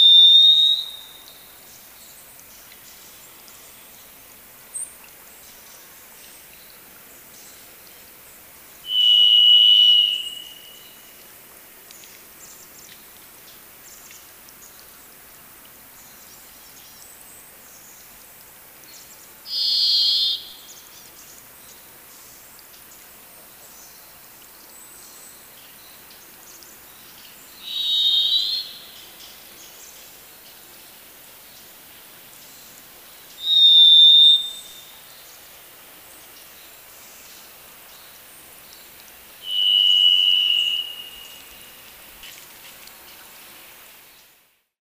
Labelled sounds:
Varied Thrush (Ixoreus naevius)
- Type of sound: song